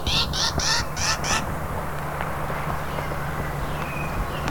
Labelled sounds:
Spotted Palm Thrush (Cichladusa guttata)
- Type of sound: scold
- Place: Samburu Game Reserve, Kenya
- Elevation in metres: 950
- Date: 2000-07-12